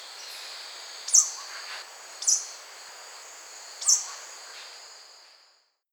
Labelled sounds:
Rufous-backed Stipplethroat (Epinecrophylla haematonota)
- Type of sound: call
- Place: Parque Nacional Yasuní, Orellana, Ecuador
- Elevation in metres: 240
- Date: 2019-05-31 10:00